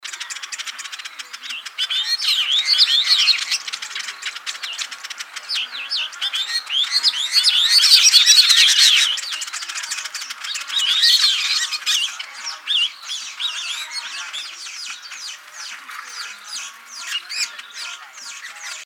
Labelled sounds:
Speke's Weaver (Ploceus spekei)
- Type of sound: call, song
- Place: Nyeri County, Kenya
- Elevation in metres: 1900
- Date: 2018-11-18 12:07
- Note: Calls at conlony. Not exact location